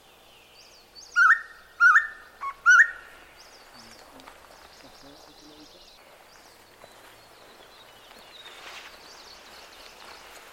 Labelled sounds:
Giant Laughingthrush (Ianthocincla maxima)